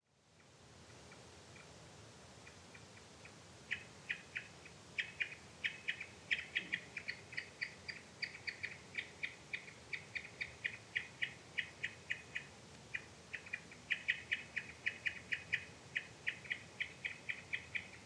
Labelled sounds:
Parrot Crossbill (Loxia pytyopsittacus)
- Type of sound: flight call, song
- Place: Degersjön, Umeå Municipality, Västerbottens län, Sweden
- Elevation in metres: 50
- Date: 2024-03-06 14:00